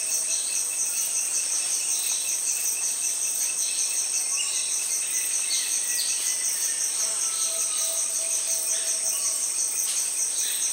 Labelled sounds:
Yellow-spotted Barbet (Buccanodon duchaillui)
- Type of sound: song